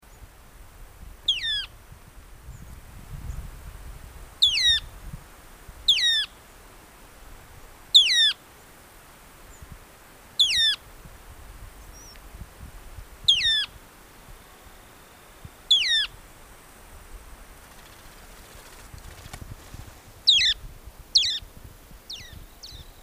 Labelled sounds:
Long-tailed Cinclodes (Cinclodes pabsti)
- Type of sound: call
- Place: Serra de Geral, Brazil